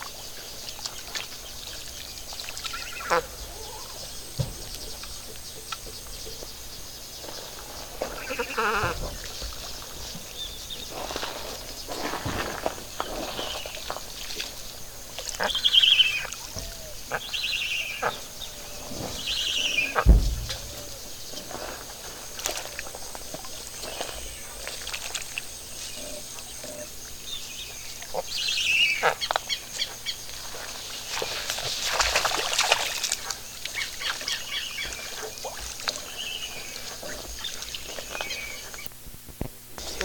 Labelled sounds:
Jabiru (Jabiru mycteria)
- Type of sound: call